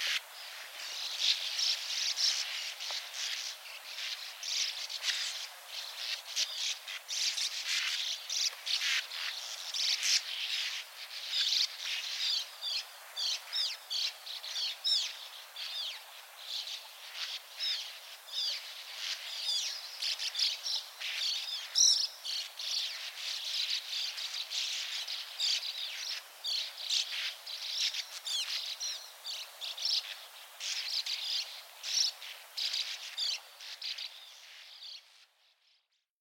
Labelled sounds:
Sand Martin (Riparia riparia)
- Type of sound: flight call